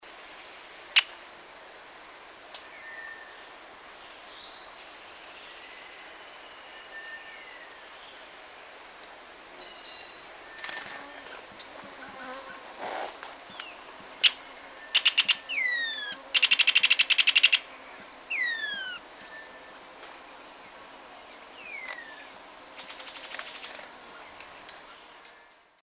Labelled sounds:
Fasciated Antshrike (Cymbilaimus lineatus)
- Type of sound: call
- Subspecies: intermedius
- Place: Pousada Thaimaçu. Rio São Benedito, Brazil
- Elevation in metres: 250
- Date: 2001-10-20 06:05